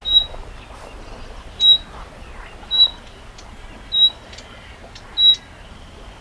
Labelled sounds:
Common Nightingale (Luscinia megarhynchos)
- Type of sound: call
- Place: Karadayı Belediyesi, Serik, Antalya, Turkey
- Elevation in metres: 10
- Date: 2015-06-07 06:30